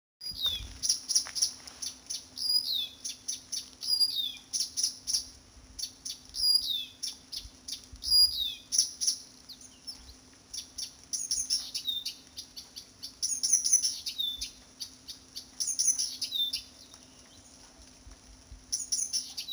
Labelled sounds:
Blyth's Reed Warbler (Acrocephalus dumetorum)
- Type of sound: song
- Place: Nord-Aurdal, Oppland, Norway
- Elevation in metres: 450
- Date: 2018-06-12 02:00